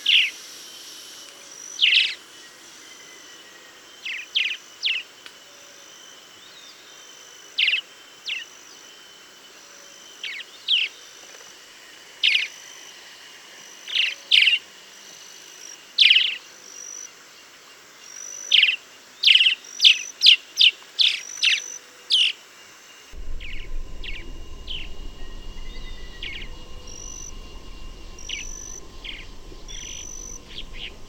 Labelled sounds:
Grey-breasted Martin (Progne chalybea)
- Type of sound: call